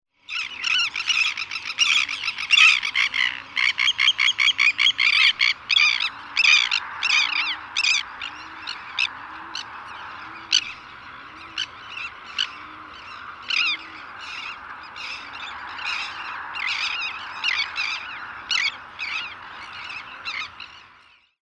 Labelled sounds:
Elegant Tern (Thalasseus elegans)
- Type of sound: flight call
- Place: Bolsa Chica Ecological Preserve, Huntington Beach, Orange County, California, United States
- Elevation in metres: 0
- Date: 2015-04-09 09:32
- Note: a pair did a display flight at first, more terns called in flight also